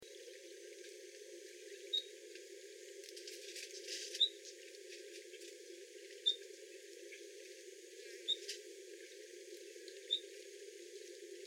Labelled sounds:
Abert's Towhee (Melozone aberti)
- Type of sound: call
- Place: Mesa, Maricopa County, Arizona, United States
- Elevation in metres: 400
- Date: 2019-09-13 16:54